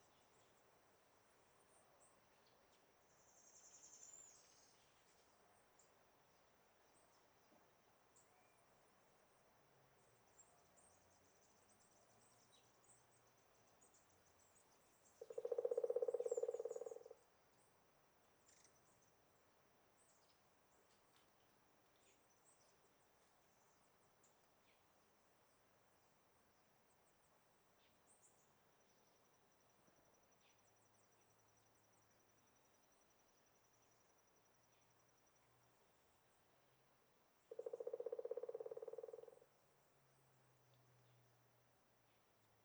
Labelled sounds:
Lineated Woodpecker (Dryocopus lineatus)
- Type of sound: drumming